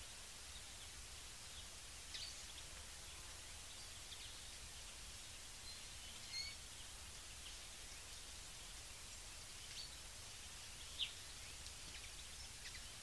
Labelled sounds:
Common Linnet (Linaria cannabina)